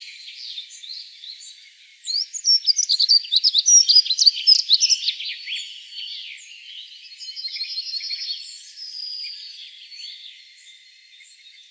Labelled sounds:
Dunnock (Prunella modularis)
- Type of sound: song
- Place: Augsburg, Siebentischwald, Nördl. Schiessplatzheide, Germany
- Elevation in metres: 500
- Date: 2013-06-11 08:30